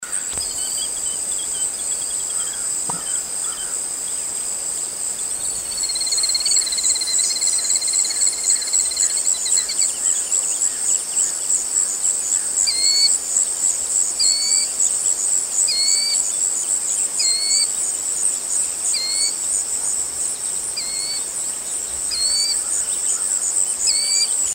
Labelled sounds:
Killdeer (Charadrius vociferus)
- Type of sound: call
- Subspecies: vociferus
- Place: Chota Wildlife Refuge, Tennessee, United States
- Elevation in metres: 100
- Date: 2010-07-28
- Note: Rattle call